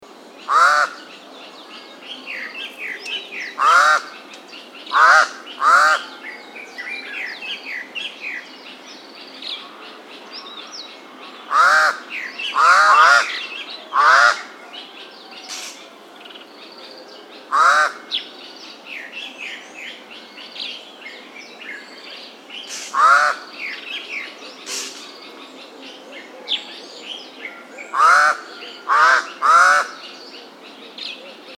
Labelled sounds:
Pied Crow (Corvus albus)
- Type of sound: call
- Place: Lilongwe, Central Region, Area 3, Malawi
- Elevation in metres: 1100
- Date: 2015-11-25 05:34
- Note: Same individual as XC297934, XC297935